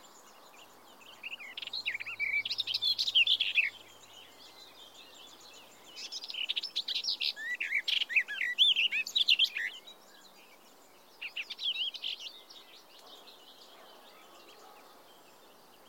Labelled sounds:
Garden Warbler (Sylvia borin)
- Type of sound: song